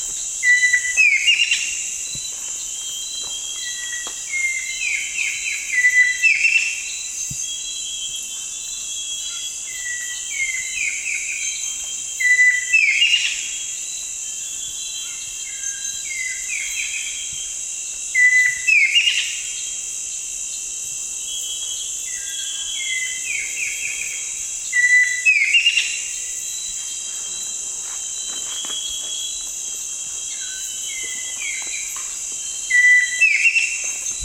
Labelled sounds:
Hook-billed Kingfisher (Melidora macrorrhina)
- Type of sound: song
- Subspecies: waigiuensis
- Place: Waigeo, Raja Ampat Islands, West Papua, Indonesia
- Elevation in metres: 750
- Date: 2017-10-29 17:30